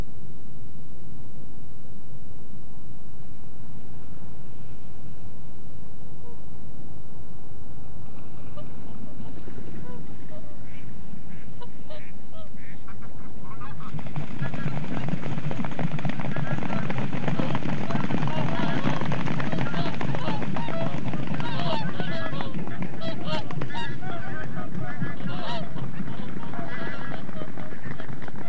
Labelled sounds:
Whooper Swan (Cygnus cygnus)
- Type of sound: nocturnal flight call
- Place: Carne, Wexford, County Wexford, Ireland
- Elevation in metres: 0
- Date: 2022-10-07 00:00